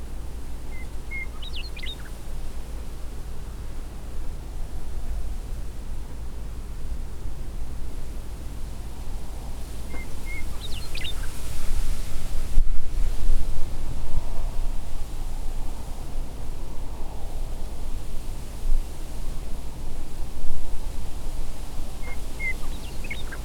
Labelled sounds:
Western Meadowlark (Sturnella neglecta)
- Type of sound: song